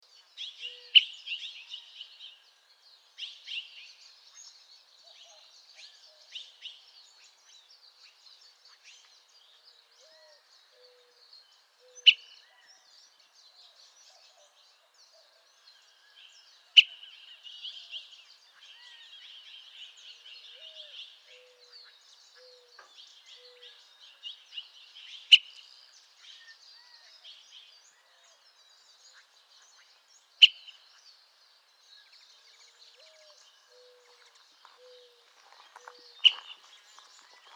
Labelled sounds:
Curve-billed Thrasher (Toxostoma curvirostre)
- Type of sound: begging call
- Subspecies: celsum
- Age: adult, juvenile
- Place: Portal, Arizona, United States
- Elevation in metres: 1400
- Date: 2022-05-22 08:47
- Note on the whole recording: begging or position note from a well-fledged juvenile; an adult arrived with a rattle at 2:12, juvenile went to join it but the adult flew off with a song phrase after 2:33, and did battle with another adult from another territory; the juvenile resumed calling, but I was emphasizing excited behavior by a pair after 4:00 (later indication that this may have been about a rattlesnake); XC777187 is likely the same bird giving the position note